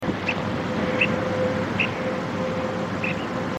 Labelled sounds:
Snowy Plover (Charadrius nivosus)
- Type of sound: Call from a bird flying away
- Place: Pacoa saltpans, Santa Elena, Ecuador
- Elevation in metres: 0
- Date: 2010-08-13